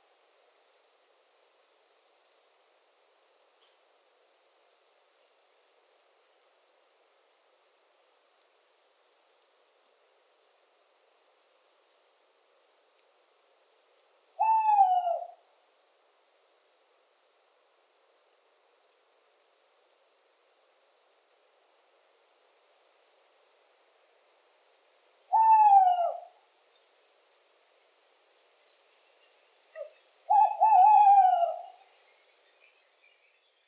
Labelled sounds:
Tawny Owl (Strix aluco)
- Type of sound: song